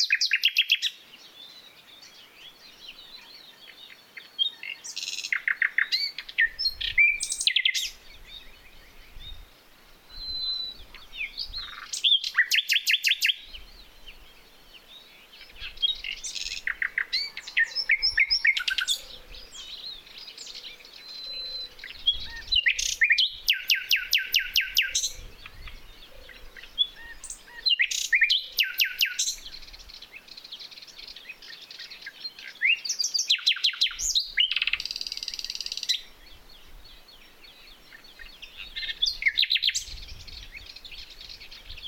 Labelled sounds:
Common Nightingale (Luscinia megarhynchos)
- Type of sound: song